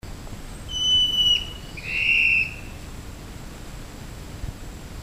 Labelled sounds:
Black-spotted Bare-eye (Phlegopsis nigromaculata)
- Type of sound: song
- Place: Parauapebas, Para, Brazil
- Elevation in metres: 650
- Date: 2011-09-11 09:00